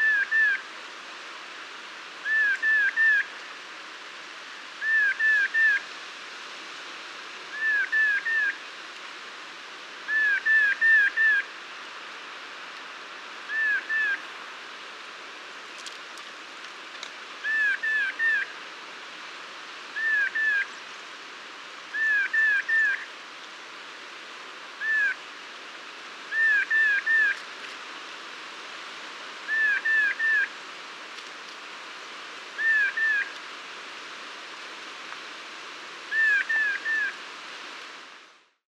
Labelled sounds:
Hoary-throated Barwing (Actinodura nipalensis)
- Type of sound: song